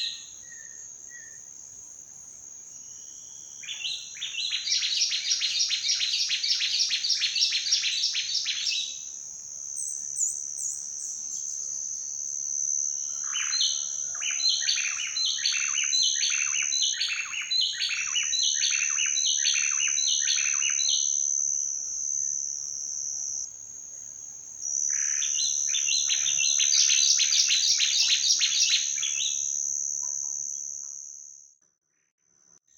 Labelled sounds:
Bay Wren (Cantorchilus nigricapillus)
- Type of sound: song